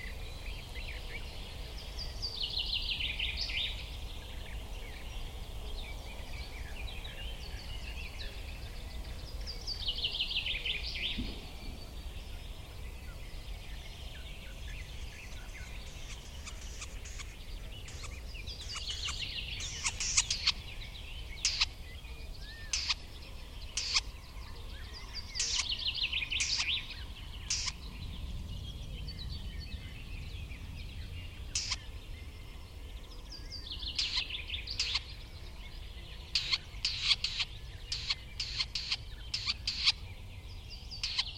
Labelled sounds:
Red-backed Shrike (Lanius collurio)